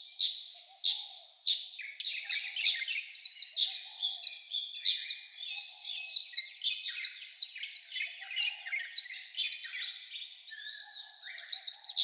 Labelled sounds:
Swinhoe's White-eye (Zosterops simplex)
- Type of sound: dawn song